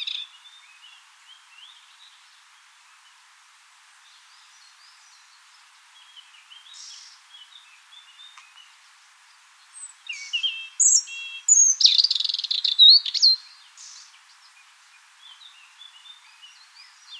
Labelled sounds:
European Robin (Erithacus rubecula)
- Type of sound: song